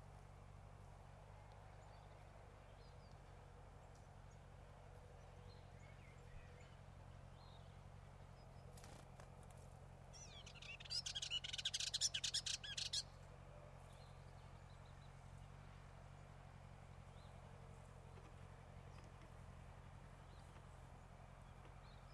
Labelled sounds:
Sardinian Warbler (Curruca melanocephala)
- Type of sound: song
- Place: Collbató, El Baix Llobregat, Catalunya, Spain
- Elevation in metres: 360
- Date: 2021-04-18 08:30